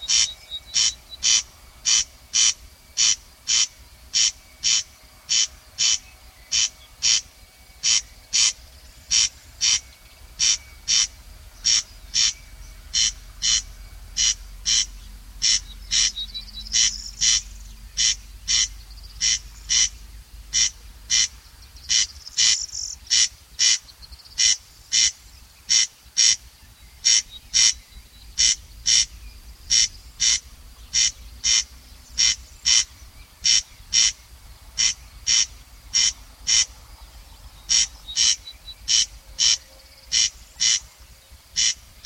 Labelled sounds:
Corn Crake (Crex crex)
- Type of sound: song